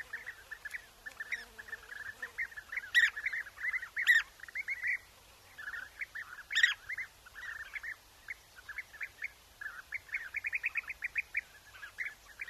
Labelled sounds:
European Bee-eater (Merops apiaster)